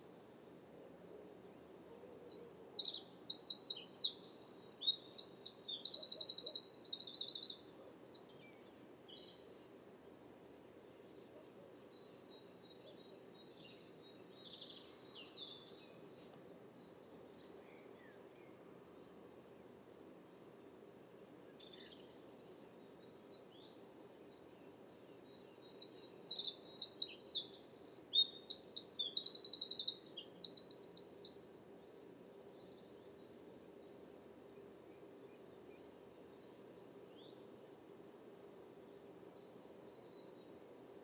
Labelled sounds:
Eurasian Wren (Troglodytes troglodytes)
- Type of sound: song